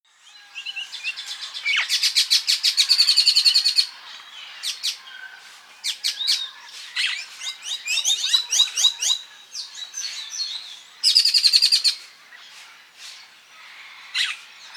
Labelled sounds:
Carib Grackle (Quiscalus lugubris)
- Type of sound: song
- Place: Comunidad Mapoy, Tame, Arauca, Colombia
- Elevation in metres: 198
- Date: 2015-04-05 06:00
- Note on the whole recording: ID: accurancy: 100%. Habitat: Pasture with dispersed trees. Distance to mic: 10 m. Tascam DR-100MKII, Sennheiser ME66. Reference: 150405_2320E